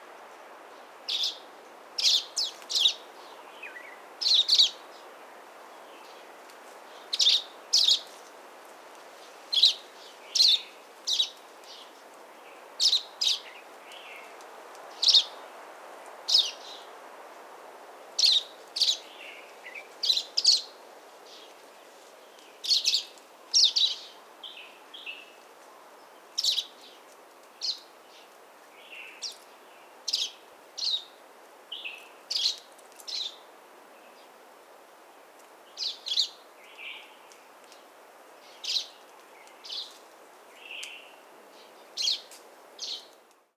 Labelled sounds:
Mauritius Grey White-eye (Zosterops mauritianus)
- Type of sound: call